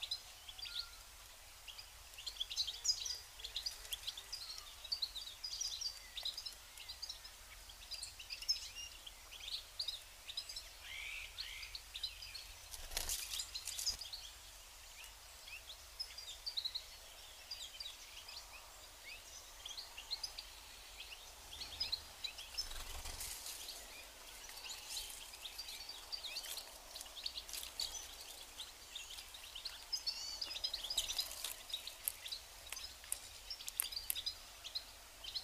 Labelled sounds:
European Goldfinch (Carduelis carduelis)